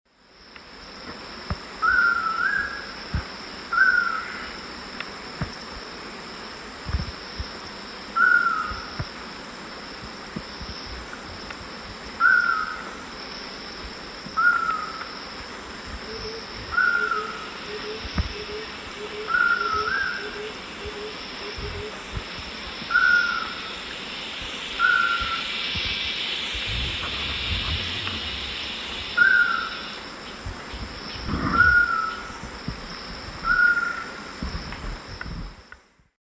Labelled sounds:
Screaming Piha (Lipaugus vociferans)
- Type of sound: call
- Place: Sucumbíos: 'La Selva Jungle Lodge', n bank Río Napo, Ecuador
- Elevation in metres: 220
- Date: 1994-09-06